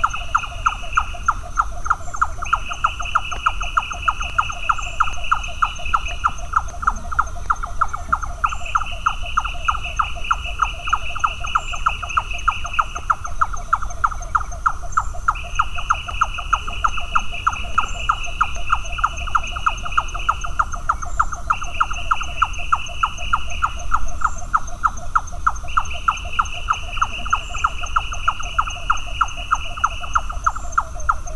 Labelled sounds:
Jungle Nightjar (Caprimulgus indicus)
- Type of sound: flight call